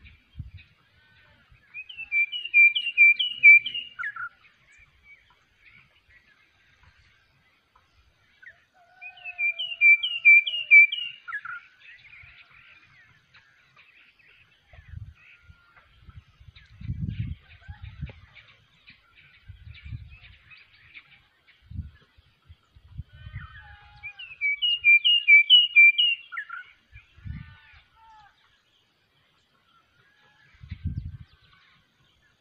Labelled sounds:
Rüppell's Robin-Chat (Cossypha semirufa)